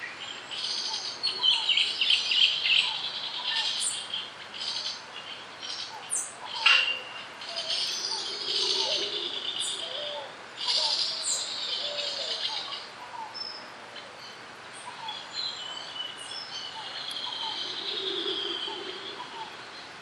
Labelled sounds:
Amazon Kingfisher (Chloroceryle amazona)
- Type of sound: song
- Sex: male
- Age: adult
- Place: Caldas Novas-Goiás: Pousada Jardim das Primaveras, Brazil
- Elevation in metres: 700
- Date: 2022-08-26 8:36